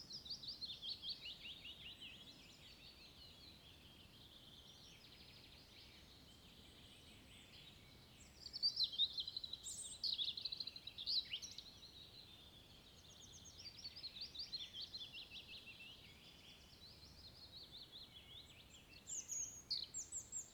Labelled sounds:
European Robin (Erithacus rubecula)
- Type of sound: song